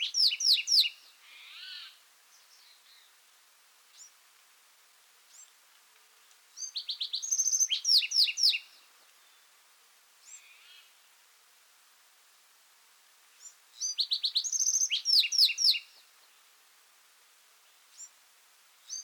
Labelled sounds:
Bewick's Wren (Thryomanes bewickii)
- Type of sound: song